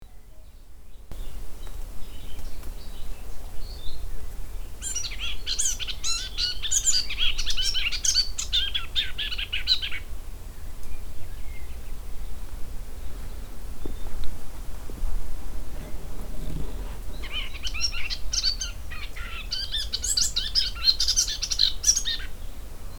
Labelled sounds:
Eurasian Blackcap (Sylvia atricapilla)
- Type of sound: song
- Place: Claret, Hérault, Languedoc-Roussillon, France
- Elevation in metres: 320
- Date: 2014-05-12 10:30
- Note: Abnormal song